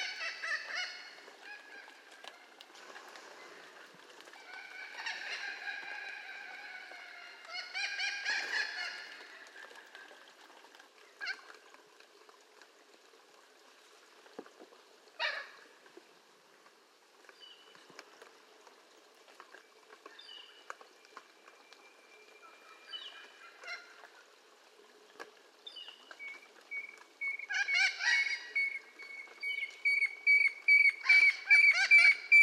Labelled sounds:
Thick-billed Parrot (Rhynchopsitta pachyrhyncha)
- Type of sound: call